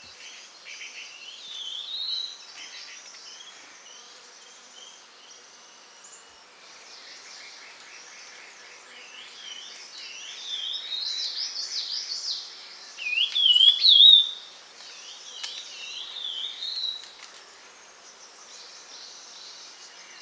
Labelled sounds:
Bar-throated Minla (Actinodura strigula)
- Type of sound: song